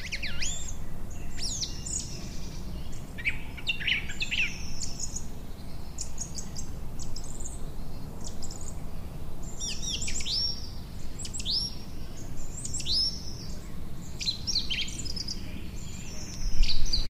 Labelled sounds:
Song Thrush (Turdus philomelos)
- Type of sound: song